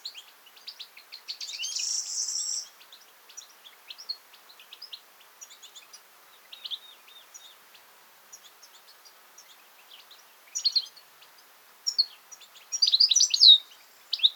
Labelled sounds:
European Goldfinch (Carduelis carduelis)